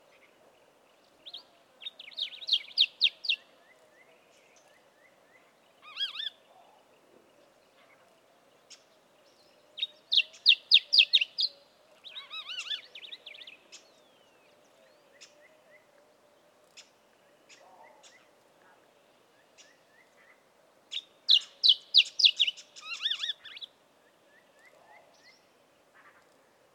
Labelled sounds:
Cape Bunting (Emberiza capensis)
- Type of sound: call, song
- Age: adult
- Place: Makana Local Municipality (near Glen Ambrose), Western District, Eastern Cape, South Africa
- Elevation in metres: 440
- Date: 2021-03-28 09:30
- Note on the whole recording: One bunting is singing the melodious phrases and another is making the nasal call, often after each song phrase. Recorded in a thickly wooded valley in the early morning in late summer